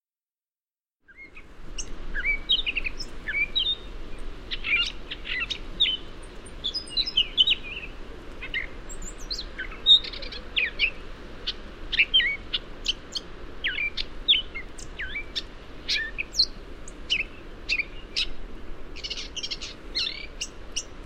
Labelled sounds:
Grey Catbird (Dumetella carolinensis)
- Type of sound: song
- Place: Fraser-Fort George D (near Prince George), Fraser-Fort George, British Columbia, Canada
- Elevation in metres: 650
- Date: 2018-05-29 19:45
- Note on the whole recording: A rare bird for the area. The Grey Catbird calling from the marshy area where a local creek intersects with the road. Bird called almost continuously from willows around the creek . Gusting winds